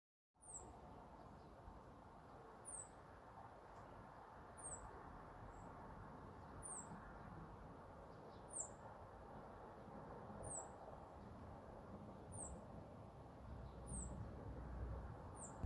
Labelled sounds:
Rock Bunting (Emberiza cia)
- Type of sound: call
- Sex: male
- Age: adult
- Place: San Giovanni in Fiore, Provincia di Cosenza, Calabria, Italy
- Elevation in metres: 1000
- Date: 2020-06-23 15:40